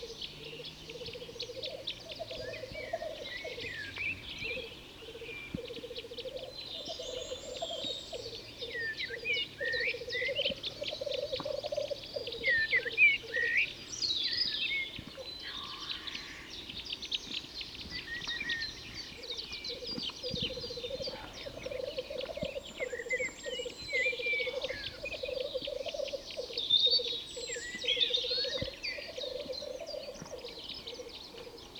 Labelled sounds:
Black Grouse (Lyrurus tetrix)
- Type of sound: song